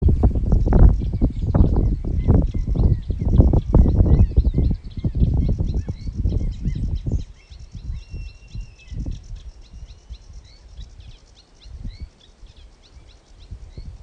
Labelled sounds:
Eurasian Reed Warbler (Acrocephalus scirpaceus)
- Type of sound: song
- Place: Strängnäs Municipality, Södermanlands län, Sweden
- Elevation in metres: 10
- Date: 2019-05-31 10:30